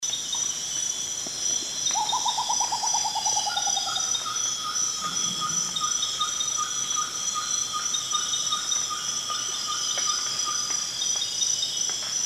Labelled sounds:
Rufous Potoo (Nyctibius bracteatus)
- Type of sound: song
- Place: Napo: 'Gareno (Guaponi) Lodge', Ecuador
- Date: 2004-07-13 05:40